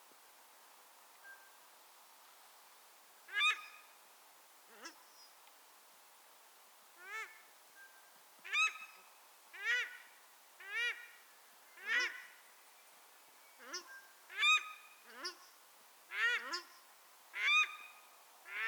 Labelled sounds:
Paradise Shelduck (Tadorna variegata)
- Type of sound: call